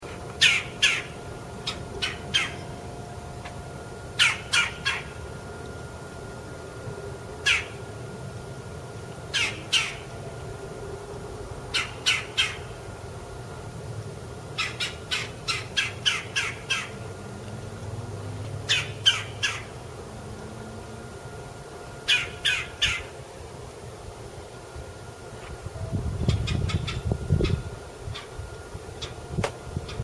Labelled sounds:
Red-bellied Woodpecker (Melanerpes carolinus)
- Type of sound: alarm call, flight call
- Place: Westlake, Cuyahoga, Ohio, United States
- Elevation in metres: 220
- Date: 2012-12-19 14:30
- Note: I was watching the bird as it was drumming high up in a tree in my backyard. I went out on my back porch to get the recording and that's when it started the alarm call. Shortly after it flew away still calling in flight